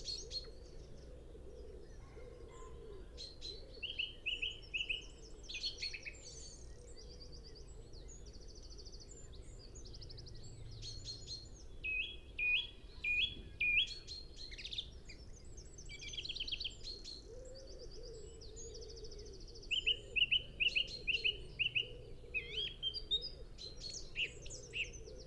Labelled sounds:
Song Thrush (Turdus philomelos)
- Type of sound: song